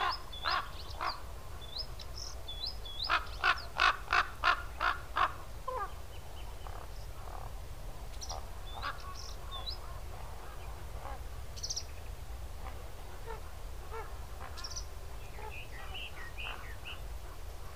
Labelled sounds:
Northern Raven (Corvus corax)
- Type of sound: song